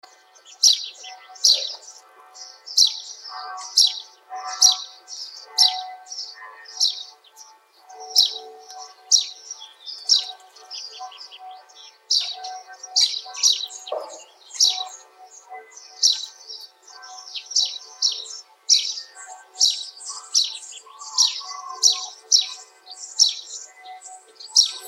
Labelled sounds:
House Sparrow (Passer domesticus)
- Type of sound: call
- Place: Bobingen / Schwettinger -in Bayern, Germany
- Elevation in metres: 516
- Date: 2018-05-13